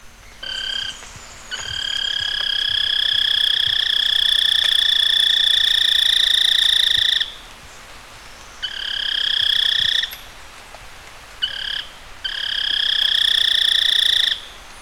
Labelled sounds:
Spillmann's Tapaculo (Scytalopus spillmanni)
- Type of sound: song
- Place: Huacamayos ridge, Napo, Ecuador
- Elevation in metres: 2000
- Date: 2006-02-13 08:00
- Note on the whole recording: ID certainty 100%. (Archiv. tape 191 side A track 52 seq. A)